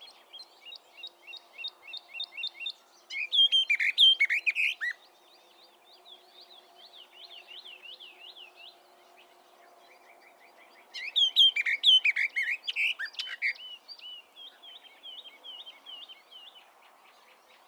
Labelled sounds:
Western Orphean Warbler (Curruca hortensis)
- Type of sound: song